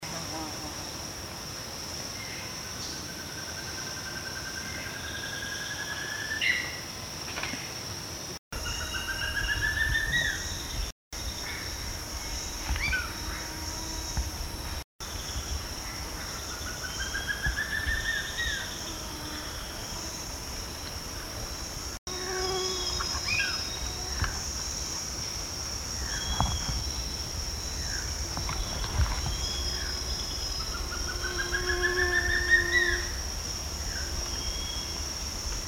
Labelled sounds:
Greyish Mourner (Rhytipterna simplex)
- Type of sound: call, song
- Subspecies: frederici
- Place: Napo: Napo Galeras, Ecuador
- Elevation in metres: 1175
- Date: 2005-09-29 10:50
- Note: First 8 s natural, rest after playback. Humid primary forest